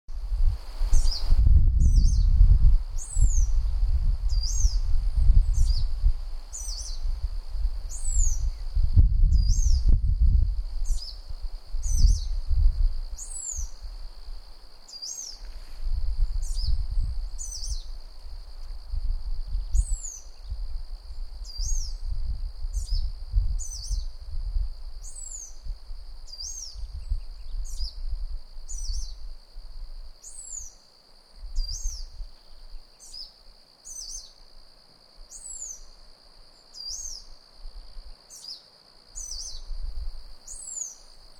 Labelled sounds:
White-naped Brushfinch (Atlapetes albinucha)
- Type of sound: song
- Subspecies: griseipectus
- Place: Fince de Santa Theresa del Mogoton, Nueva Segovia, Nicaragua
- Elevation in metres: 1500
- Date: 2016-06-13 06:00